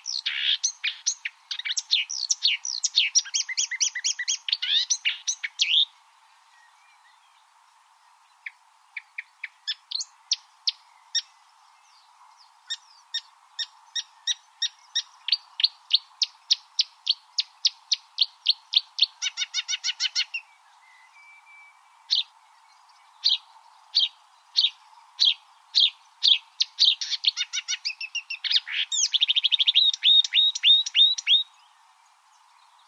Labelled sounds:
Marsh Warbler (Acrocephalus palustris)
- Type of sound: song